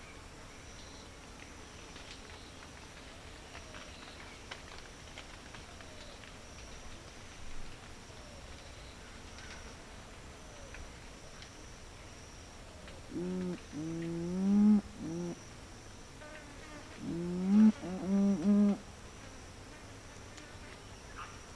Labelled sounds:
Crestless Curassow (Mitu tomentosum)
- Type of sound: song